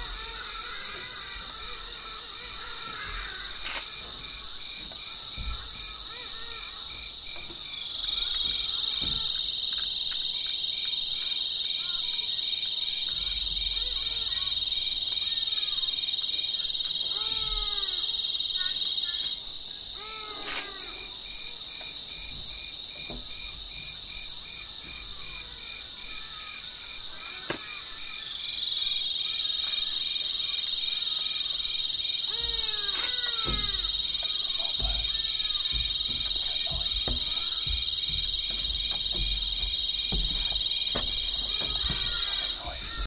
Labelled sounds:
Hadada Ibis (Bostrychia hagedash)
- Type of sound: song